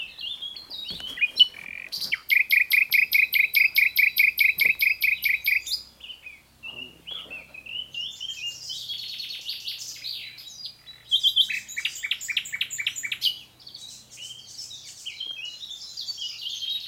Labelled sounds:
Common Nightingale (Luscinia megarhynchos)
- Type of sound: song
- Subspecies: megarhynchos
- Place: Nové Mlýny middle reservoir, South Moravia, Czech Republic
- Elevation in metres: 170
- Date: 2016-05-20 10:30